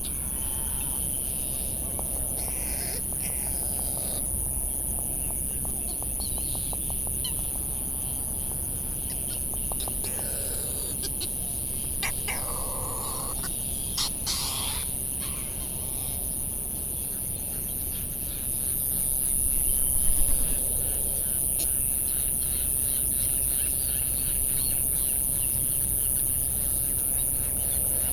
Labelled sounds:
Bonin Petrel (Pterodroma hypoleuca)